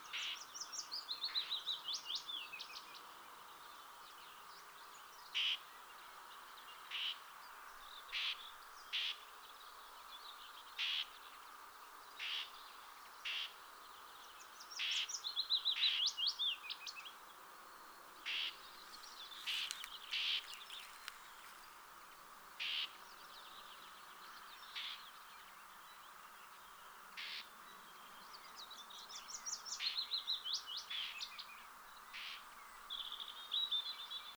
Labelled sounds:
Common Whitethroat (Curruca communis)
- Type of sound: alarm call